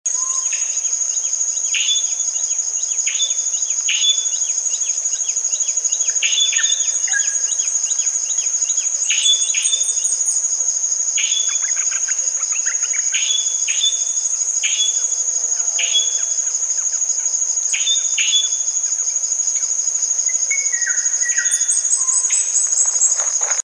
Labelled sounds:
Black-and-white Bulbul (Microtarsus melanoleucos)
- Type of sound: song
- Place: Siberut Utara, Kabupaten Kepulauan Mentawai, Sumatera Barat, Indonesia
- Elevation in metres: 30
- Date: 2018-07-01 07:30